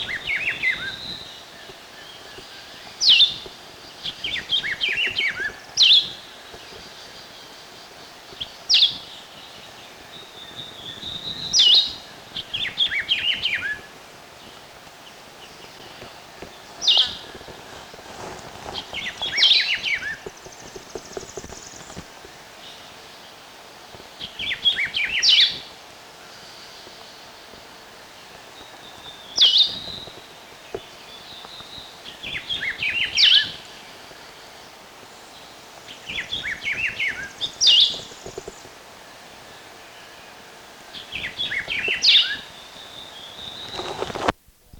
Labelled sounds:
Rufous-browed Peppershrike (Cyclarhis gujanensis)
- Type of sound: song